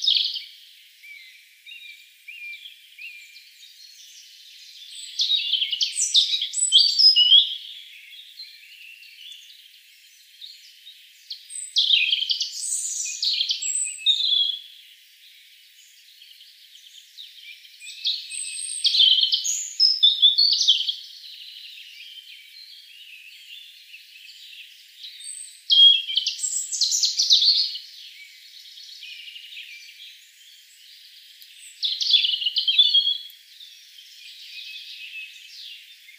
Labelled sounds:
European Robin (Erithacus rubecula)
- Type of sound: song